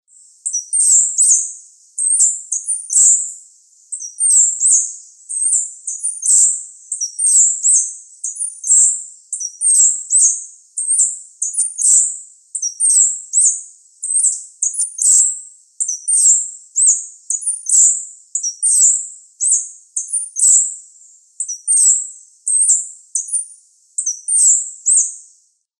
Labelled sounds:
Paria Brushfinch (Arremon phygas)
- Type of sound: song
- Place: Cerro Negro, Monagas, Venezuela
- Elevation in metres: 1200
- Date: 1994-04-10
- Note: ID certainty 100%. (Archiv. tape 9 side A track 25 seq. A)